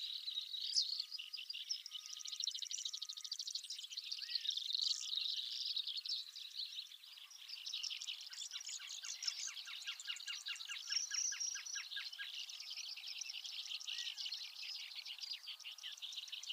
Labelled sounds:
Brewer's Sparrow (Spizella breweri)
- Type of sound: song